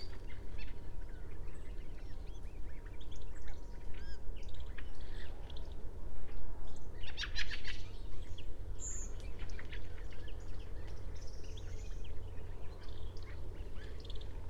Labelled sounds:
Fieldfare (Turdus pilaris)